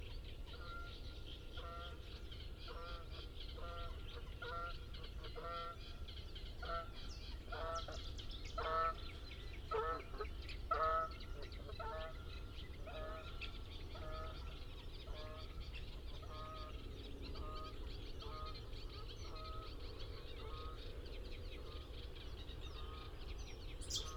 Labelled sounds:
Canada Goose (Branta canadensis)
- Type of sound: call, flight call
- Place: Mendip District, Somerset, England, United Kingdom
- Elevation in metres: 0
- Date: 2017-05-13 08:13
- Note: Canada goose call ... not filtered ... parabolic ... background noise